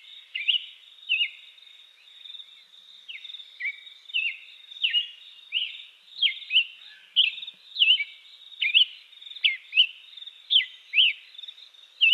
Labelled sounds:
Hepatic Tanager (Piranga hepatica)